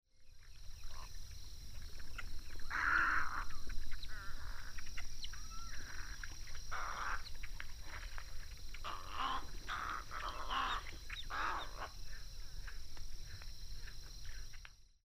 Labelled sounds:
Snowy Egret (Egretta thula)
- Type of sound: call
- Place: Ochopee, Collier County, Florida, United States
- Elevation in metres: 0
- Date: 2022-02-26 06:58
- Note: interaction between two birds